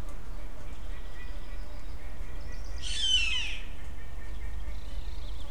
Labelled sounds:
Chimango Caracara (Milvago chimango)
- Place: Bioacoustic monitoring station. Urban Wetland: Parque Urbano El Bosque. Valdivia, Los Rios., Chile
- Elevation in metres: 0
- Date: 2019-11-12 11:00